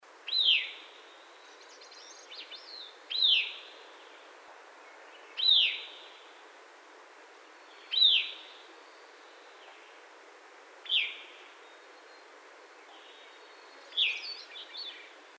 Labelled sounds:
Grey-cheeked Thrush (Catharus minimus)
- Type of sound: call
- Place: Dalton Highway, AK, United States
- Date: 2008-06-16